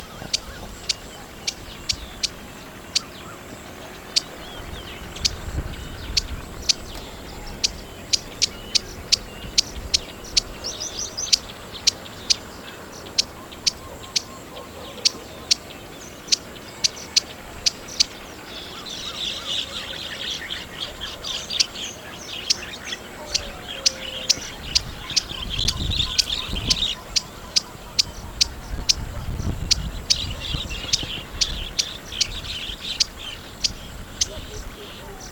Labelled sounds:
Lanceolated Warbler (Locustella lanceolata)
- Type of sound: call
- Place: Lat Krabang, Thailand
- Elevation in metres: 0
- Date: 2020-04-13 08:00